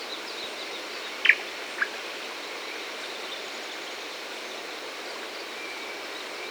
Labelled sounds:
Gray's Grasshopper Warbler (Helopsaltes fasciolatus)
- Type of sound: call
- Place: Bol'shaya Rechka, Irkutsky District, Irkutskaya oblast', Russian Federation
- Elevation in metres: 460
- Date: 2019-06-18 11:00